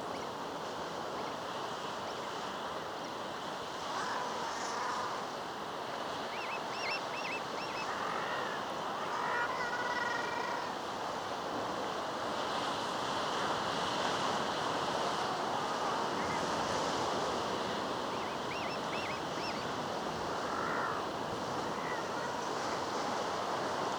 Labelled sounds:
Common Murre (Uria aalge)